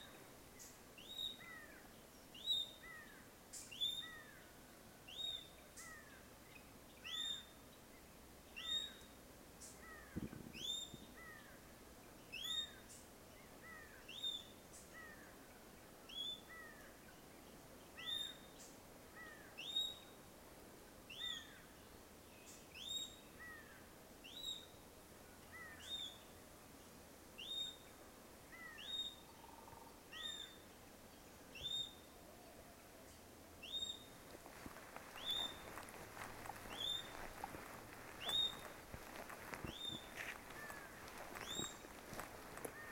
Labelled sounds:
Olivaceous Woodcreeper (Sittasomus griseicapillus)
- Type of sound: call
- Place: Parque Provincial Cruce Caballero, San Pedro, Misiones, Argentina
- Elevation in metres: 615
- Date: 2012-05-17 07:16
- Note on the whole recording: Distance to mic. 7m. Natural vocalisation at dawn. Open old growth Atlantic forest